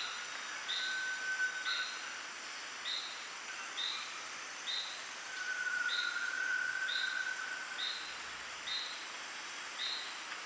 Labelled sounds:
Variegated Tinamou (Crypturellus variegatus)
- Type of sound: song